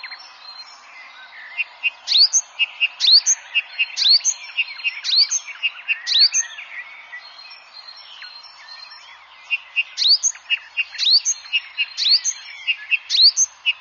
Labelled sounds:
Blyth's Reed Warbler (Acrocephalus dumetorum)